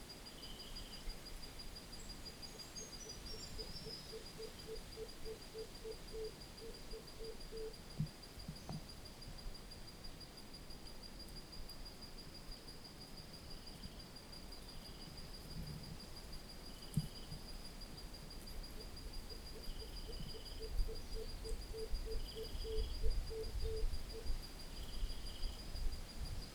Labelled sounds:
Santa Cruz Ground Dove (Pampusana sanctaecrucis)
- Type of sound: call
- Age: adult
- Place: Tabwemasana, Vanuatu
- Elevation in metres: 1293
- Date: 2021-08-25 9:17